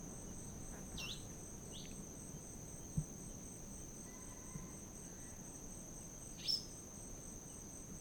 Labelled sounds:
Cardinal Myzomela (Myzomela cardinalis)
- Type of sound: call
- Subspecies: cardinalis
- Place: Ipota gardens, Vanuatu
- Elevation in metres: 45
- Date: 2020-12-27 05:39